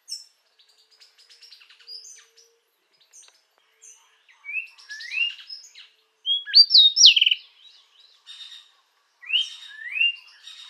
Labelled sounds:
Cinnamon-bellied Saltator (Saltator grandis)